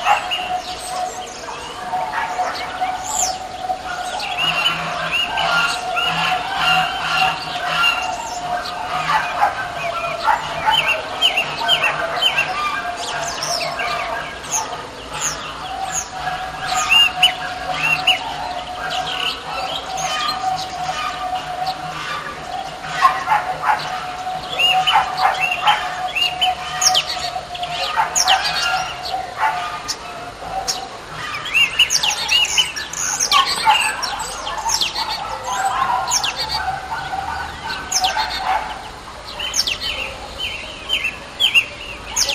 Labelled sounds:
Song Thrush (Turdus philomelos)
- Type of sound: song